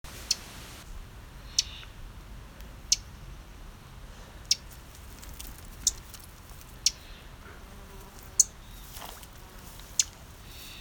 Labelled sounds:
Lincoln's Sparrow (Melospiza lincolnii)
- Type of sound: call
- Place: Rainbow Lakes, Boulder Cty, Colorado, United States
- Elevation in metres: 3100
- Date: 2019-06-26 11:57
- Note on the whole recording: The bird was calling from a Sub-alpine Fir from eye level just beside the trail on a lake edge. It was giving me these warning calls as I think the nest was near. Wing beats recorded at the end as it flew to another fir